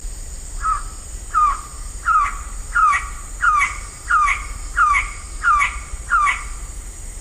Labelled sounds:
Red-naped Trogon (Harpactes kasumba)
- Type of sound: song
- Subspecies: kasumba
- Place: Johor, Panti Forest Reserve, Bunker Trail, Malaysia
- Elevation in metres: 15
- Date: 2010-11-21 11:00